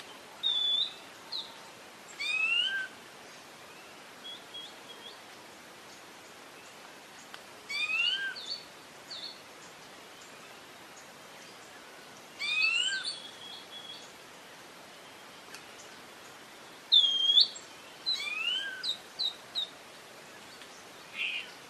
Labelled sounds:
Ecuadorian Thrush (Turdus maculirostris)
- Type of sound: call